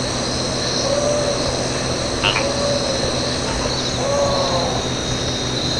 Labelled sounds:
Mottled Owl (Strix virgata)
- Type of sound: call
- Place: Chiapas, Palenque Ruins, Mexico
- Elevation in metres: 190
- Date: 1990-10-25
- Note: 90% certain. Frogs in background